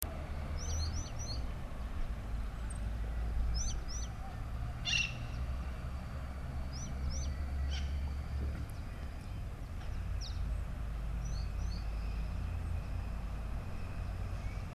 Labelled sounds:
Chiguanco Thrush (Turdus chiguanco)
- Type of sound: call
- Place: Urubamba, Cuzco, Peru
- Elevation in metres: 2885